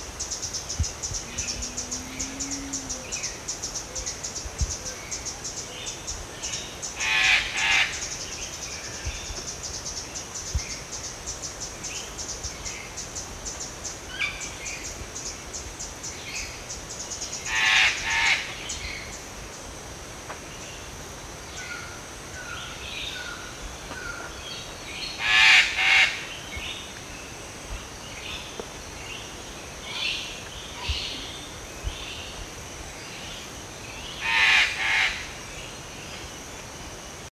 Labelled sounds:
Eclectus Parrot (Eclectus roratus)
- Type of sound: call